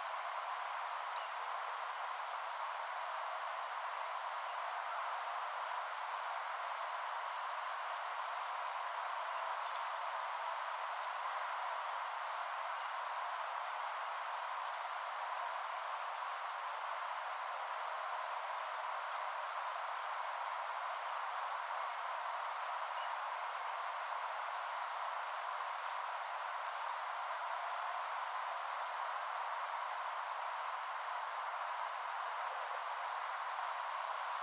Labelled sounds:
Tree Pipit (Anthus trivialis)
- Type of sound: nocturnal flight call